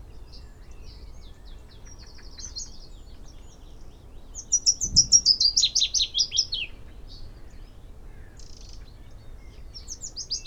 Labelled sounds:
Willow Warbler (Phylloscopus trochilus)
- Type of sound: song